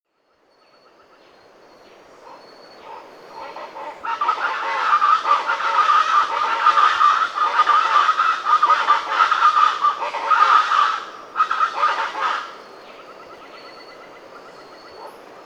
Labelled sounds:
Speckled Chachalaca (Ortalis guttata)
- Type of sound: song
- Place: Bosque El Algarrobo, Vereda San Pedro, Tamara, Casanare, Colombia
- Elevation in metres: 560
- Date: 2015-03-22 05:50